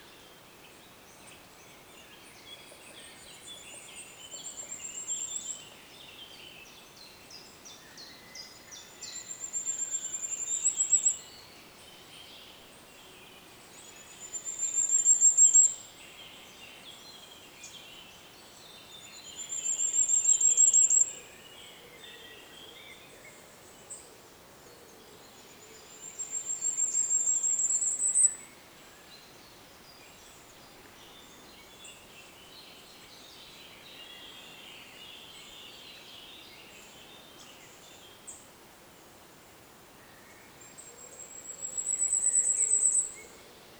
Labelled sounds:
Common Firecrest (Regulus ignicapilla)
- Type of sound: song